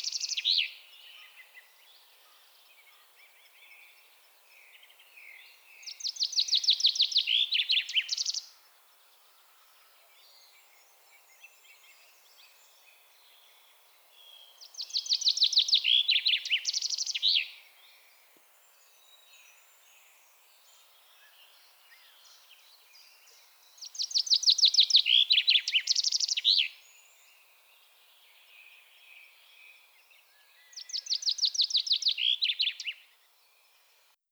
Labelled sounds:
Common Chaffinch (Fringilla coelebs)
- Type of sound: song